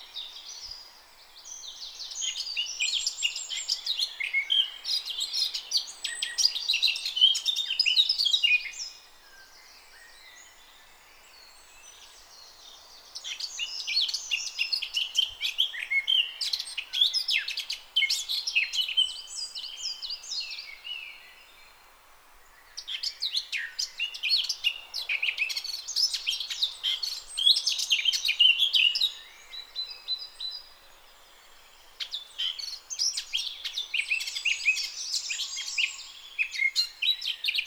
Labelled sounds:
Eurasian Blackcap (Sylvia atricapilla)
- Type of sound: song